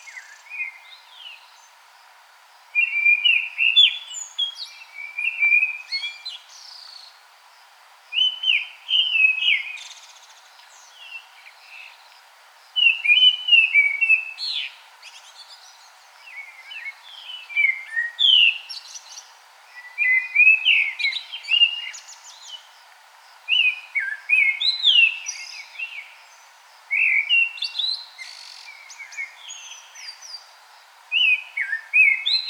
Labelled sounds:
Grey-winged Blackbird (Turdus boulboul)
- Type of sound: dawn song